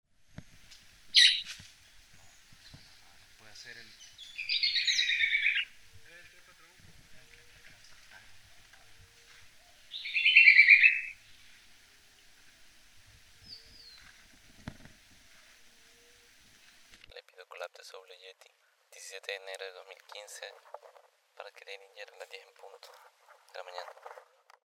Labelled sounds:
Ivory-billed Woodcreeper (Xiphorhynchus flavigaster)
- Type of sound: call, song
- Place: Parque Deininger, La Libertad, El Salvador
- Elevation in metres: 130
- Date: 2015-01-17 10:00